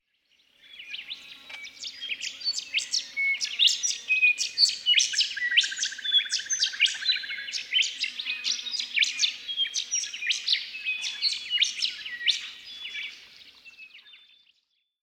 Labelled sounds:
Rufous Songlark (Cincloramphus mathewsi)
- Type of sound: flight call, song
- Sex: male
- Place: Irymple, New South Wales, Australia
- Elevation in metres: 190
- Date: 2013-10-10 09:30